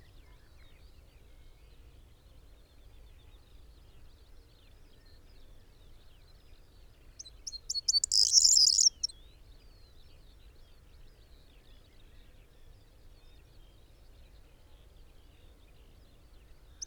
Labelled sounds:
Corn Bunting (Emberiza calandra)
- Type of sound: song